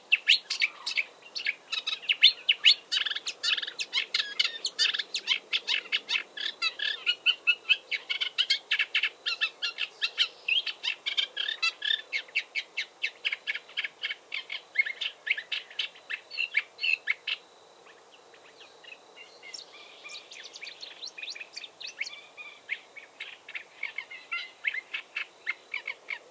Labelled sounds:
Eurasian Reed Warbler (Acrocephalus scirpaceus)
- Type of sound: song